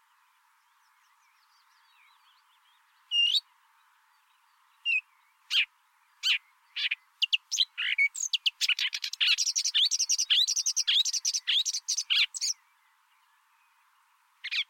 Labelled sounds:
Marsh Warbler (Acrocephalus palustris)
- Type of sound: song